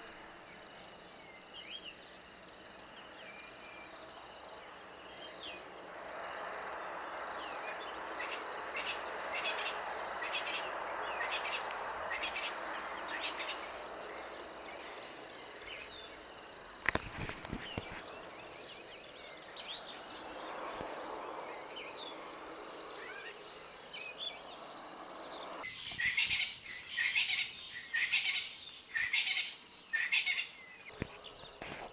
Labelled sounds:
Natal Spurfowl (Pternistis natalensis)
- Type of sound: call